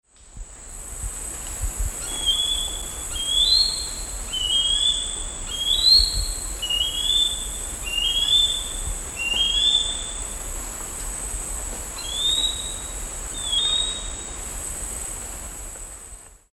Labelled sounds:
Semiplumbeous Hawk (Leucopternis semiplumbeus)
- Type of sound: song, agitated song
- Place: Esmeraldas: San Miguel, Río Cayapas, Ecuador
- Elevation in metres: 70
- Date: 1996-12-13